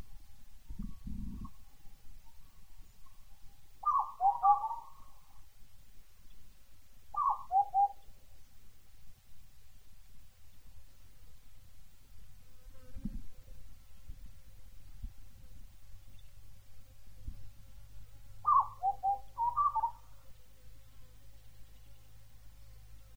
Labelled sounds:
Large Scimitar Babbler (Erythrogenys hypoleucos)
- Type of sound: song